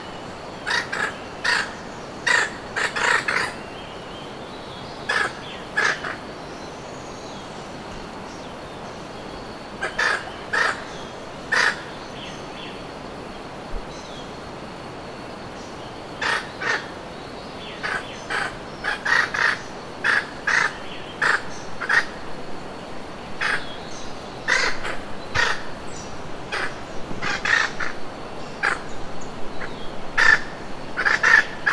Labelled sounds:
Blue-banded Toucanet (Aulacorhynchus coeruleicinctis)
- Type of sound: call